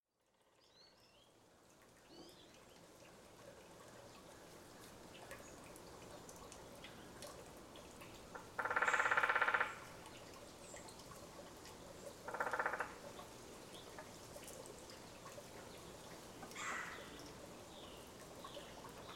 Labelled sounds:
Red-bellied Woodpecker (Melanerpes carolinus)
- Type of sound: call, drumming
- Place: Skidaway Island, Chatham County, GA USA, United States
- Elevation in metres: 5
- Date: 2018-01-04 08:00
- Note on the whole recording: This two minute recording is excerpted from a soundscape recording of birds on a very rare snow day on the coast of Georgia in the Southeastern USA. The persistence of the vocalizing and drumming, and the sound of other woodpeckers might be interpreted as the beginning of efforts by these species to create breeding territories